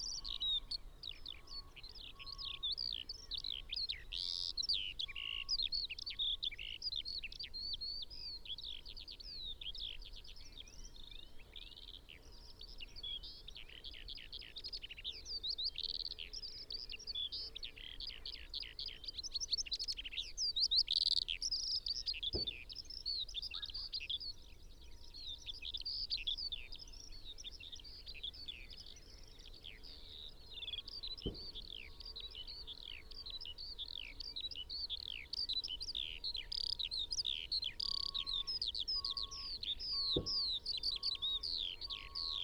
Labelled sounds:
Eurasian Skylark (Alauda arvensis)
- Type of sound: song
- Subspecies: arvensis
- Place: Ryedale District (near West Lutton), North Yorkshire, England, United Kingdom
- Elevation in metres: 120
- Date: 2023-06-28 07:32